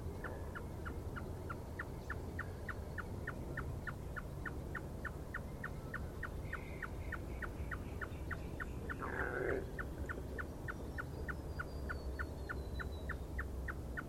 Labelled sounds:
Marsh Tapaculo (Scytalopus iraiensis)
- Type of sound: song